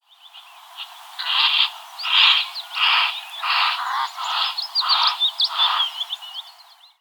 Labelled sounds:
Egyptian Goose (Alopochen aegyptiaca)
- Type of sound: flight call
- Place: Angelteich Ruesdorfer Moor, Heide, Schleswig-Holstein, Germany
- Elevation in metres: 0
- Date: 2013-04-25 06:03
- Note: Flying over former bogland, now ponds, ditches, shrubs and meadows